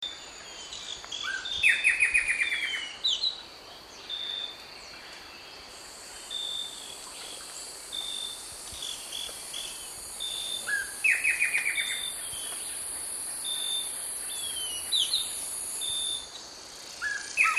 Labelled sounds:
Blackish Antbird (Cercomacroides nigrescens)
- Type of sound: song
- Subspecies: aequatorialis
- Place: Sector Colibrí, Cordillera del Cóndor (Zamora Chinchipe), Ecuador
- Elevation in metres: 1400
- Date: 2012-11-16 06:30